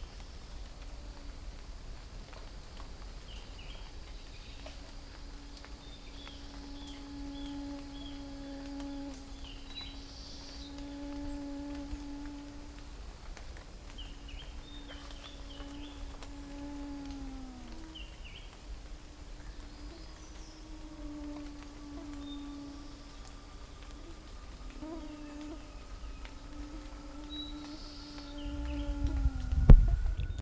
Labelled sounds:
Ochre-rumped Antbird (Drymophila ochropyga)
- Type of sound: song